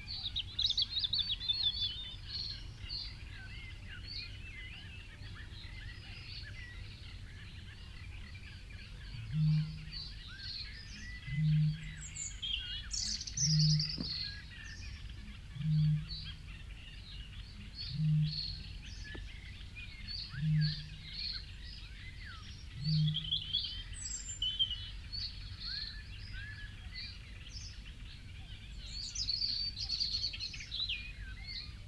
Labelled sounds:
Eurasian Bittern (Botaurus stellaris)
- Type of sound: song